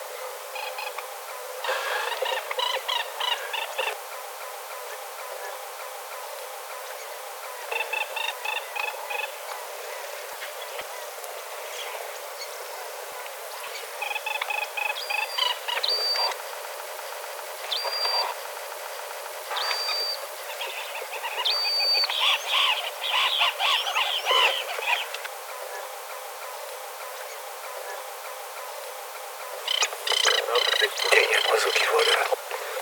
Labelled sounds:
African Jacana (Actophilornis africanus)
- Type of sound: call
- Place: Babati, Manyara Region, Tanzania
- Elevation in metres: 1200
- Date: 2018-06-14 11:00